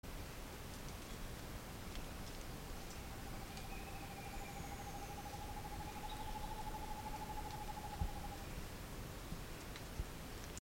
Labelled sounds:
Black-capped Screech Owl (Megascops atricapilla)
- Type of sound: call
- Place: RPPN Chácara Edith, Brusque, Santa Catarina, Brazil
- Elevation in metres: 40
- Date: 2011-10-02 10:25